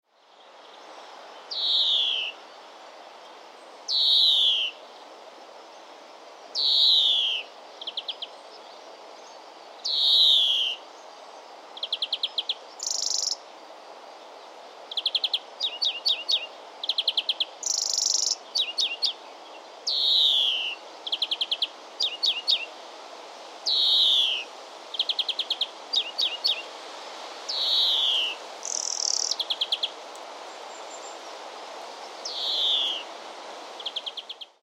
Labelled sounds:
European Greenfinch (Chloris chloris)
- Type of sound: song
- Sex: male
- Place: Enseada de Espiñeiro, Arousa, Pontevedra, Galicia, Spain
- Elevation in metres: 0
- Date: 2022-04-17 12:30
- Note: Series of slow wheeze song falling in pitch and trills